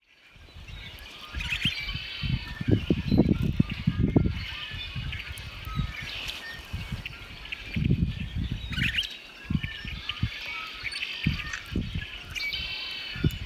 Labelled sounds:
Pine Grosbeak (Pinicola enucleator)
- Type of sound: call
- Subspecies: montana
- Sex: female
- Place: Moose Visitor Center, Jackson Co., Colorado, United States
- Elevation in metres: 2800
- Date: 2019-03-30 10:29
- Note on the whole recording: Natural vocalization from a female at a sunflower seed feeder. Snow covered with male eating seeds. Steller's Jay rattle at (1:02)